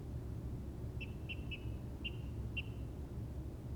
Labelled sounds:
Water Rail (Rallus aquaticus)
- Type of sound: Nocturnal flight call, flight call
- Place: Tarnos, Landes, Nouvelle-Aquitaine, France
- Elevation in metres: 40
- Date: 2018-04-26 05:00